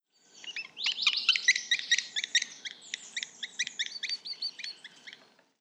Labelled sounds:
Grey-headed Woodpecker (Picus canus)
- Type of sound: call
- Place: Baggböle, Umeå, Västerbottens län, Sweden
- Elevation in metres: 10
- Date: 2022-02-20 08:00
- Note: Male and female interacting on tree trunk (alder tree)